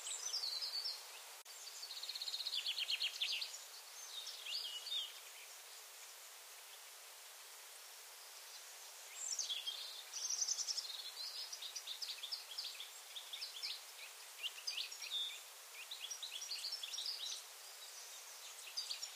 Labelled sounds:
European Goldfinch (Carduelis carduelis)